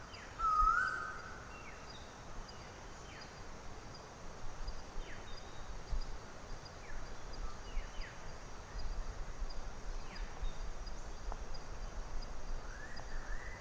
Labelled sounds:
Pacific Koel (Eudynamys orientalis)
- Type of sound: song